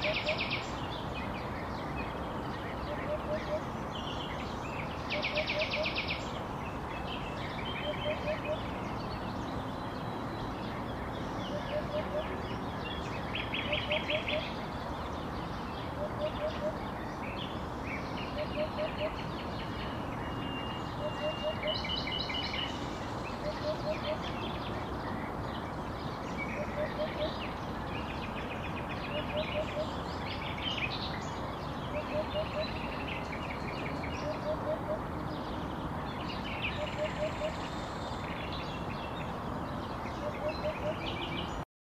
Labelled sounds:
Eurasian Hoopoe (Upupa epops)
- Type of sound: song